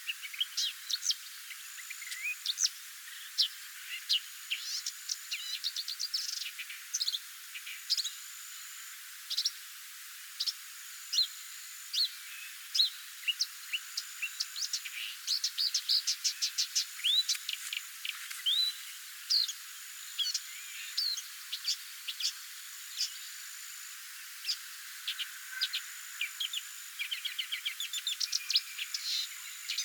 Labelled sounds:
Marsh Warbler (Acrocephalus palustris)
- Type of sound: song